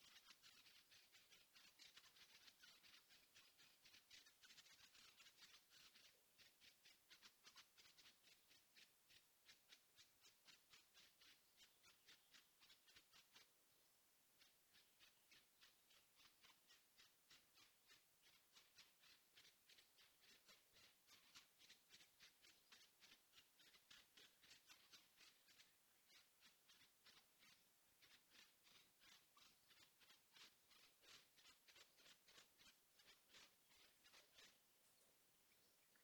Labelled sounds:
Eurasian Reed Warbler (Acrocephalus scirpaceus)
- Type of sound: song